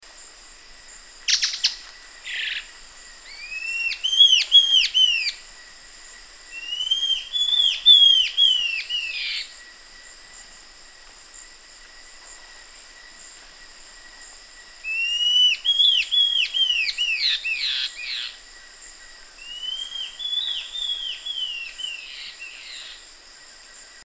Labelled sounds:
Chestnut-crested Antbird (Rhegmatorhina cristata)
- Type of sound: call, song
- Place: Mitu, Vaupes, Colombia
- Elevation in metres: 190
- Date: 2011-06-12 14:50
- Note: in response to playback; song and two call types (short chatter call in flight and weird liquid call while perched) from a pair of birds away from an antswarm